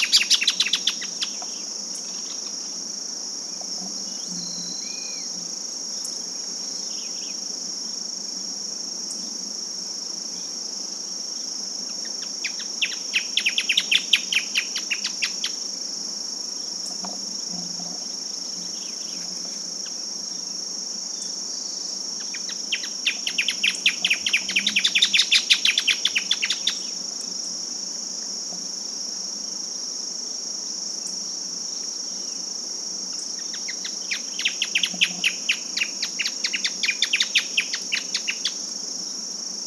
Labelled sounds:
Band-tailed Hornero (Furnarius figulus)